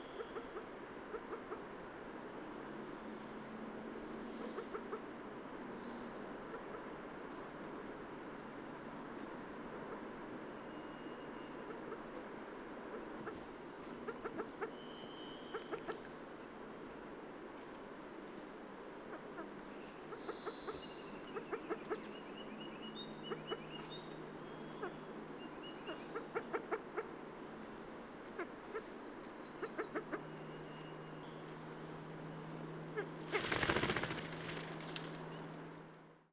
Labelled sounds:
Spruce Grouse (Canachites canadensis)
- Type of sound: alarm call